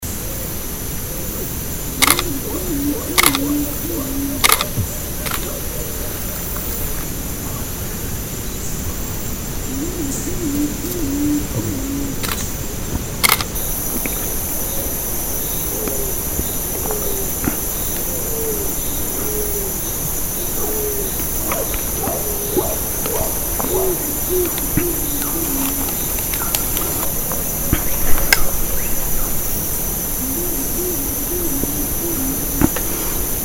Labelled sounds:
Chestnut-bellied Imperial Pigeon (Ducula brenchleyi)
- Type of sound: song
- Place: Solomon Islands mid Baranaigasi Ridge, Makira, Solomon Islands
- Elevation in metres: 550
- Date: 2006-12-04 16:53